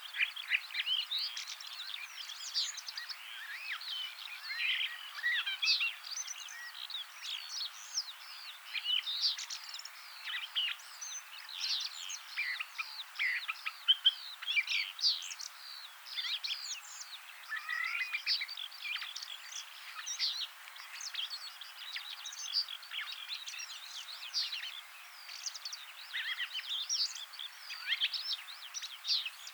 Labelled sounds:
Song Thrush (Turdus philomelos)